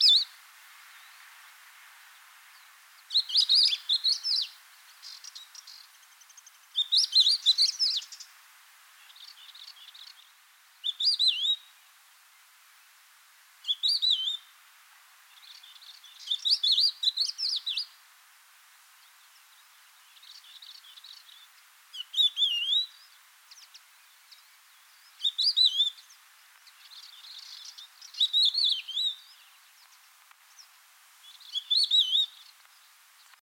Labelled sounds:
Thekla's Lark (Galerida theklae)
- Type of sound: call